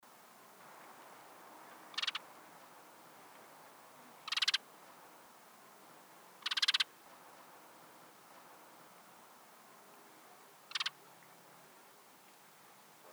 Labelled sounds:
Desert Sparrow (Passer simplex)
- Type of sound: song
- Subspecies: saharae
- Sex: male
- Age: adult
- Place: N Erg Chebbi, Tisserdmine, Errachidia Province, Drâa-Tafilalet, Morocco
- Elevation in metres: 750
- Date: 2022-12-09 16:16